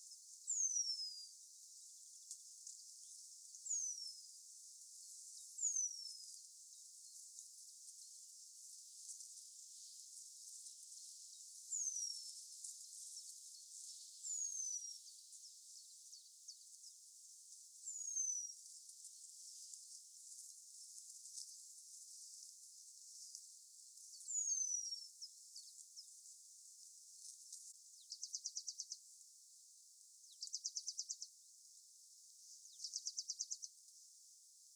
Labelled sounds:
Eurasian Penduline Tit (Remiz pendulinus)